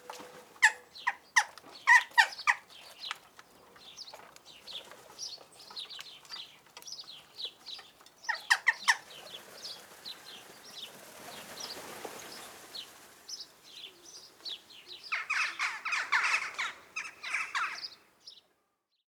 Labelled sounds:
Western Jackdaw (Coloeus monedula)